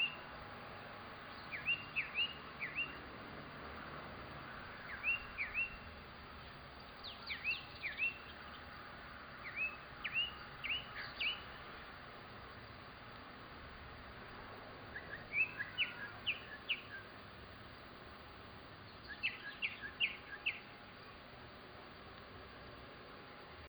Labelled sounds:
Tropical Mockingbird (Mimus gilvus)
- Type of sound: song